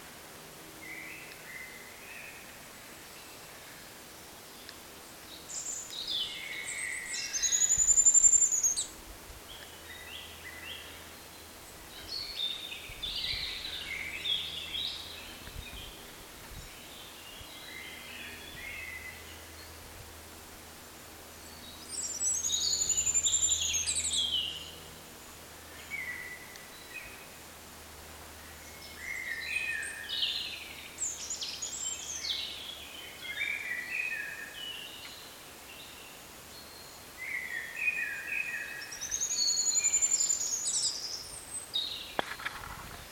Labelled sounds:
Common Firecrest (Regulus ignicapilla)